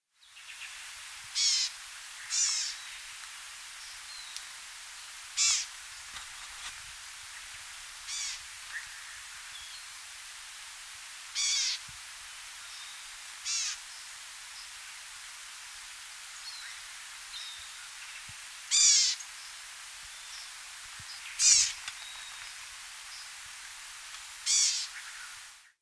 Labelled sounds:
White-browed Gnatcatcher (Polioptila bilineata)
- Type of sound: call
- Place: El Limon, Lambayeque, Peru
- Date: 2007-12-25 07:45
- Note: ID certainty 100%. (Archiv. tape 521 side A track 116 seq. A)